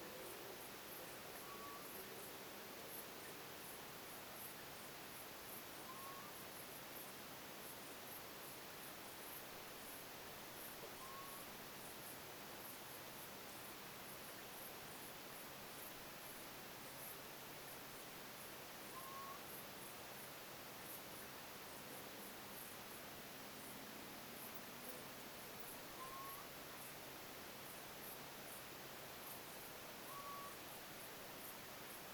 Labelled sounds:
Little Owl (Athene noctua)
- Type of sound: call